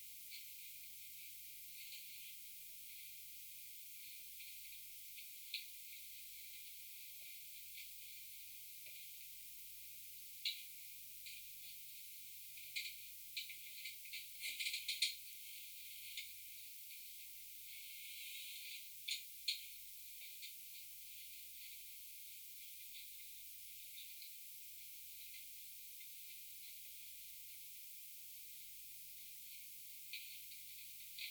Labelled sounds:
Cyprian Plump Bush-cricket (Isophya mavromoustakisi)
- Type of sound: calling song